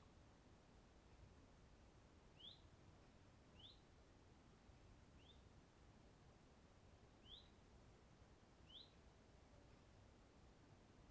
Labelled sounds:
Common Chiffchaff (Phylloscopus collybita)